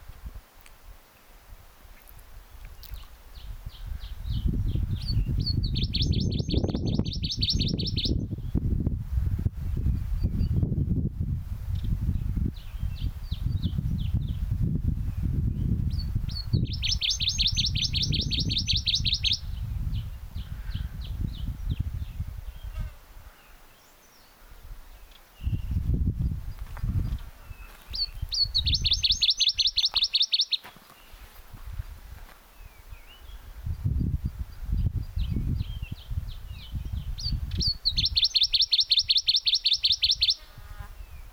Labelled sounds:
Barratt's Warbler (Bradypterus barratti)
- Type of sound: call